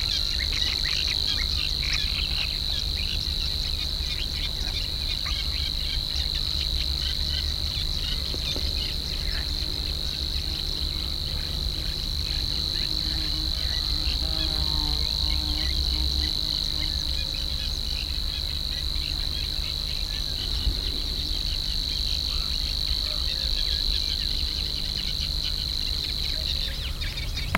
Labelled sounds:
Savi's Warbler (Locustella luscinioides)
- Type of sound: song